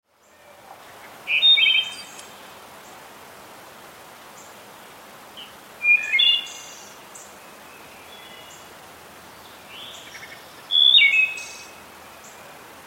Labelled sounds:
Wood Thrush (Hylocichla mustelina)
- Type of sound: song
- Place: Twin Lakes Creek, Cumming, Georgia, United States
- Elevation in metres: 330
- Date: 2011-04-22 16:30
- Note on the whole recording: Male singing on territory